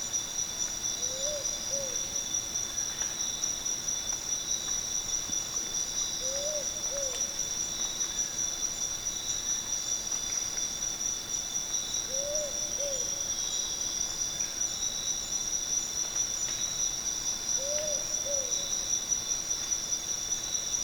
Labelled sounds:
Mindanao Hawk-Owl (Ninox spilocephala)
- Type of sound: song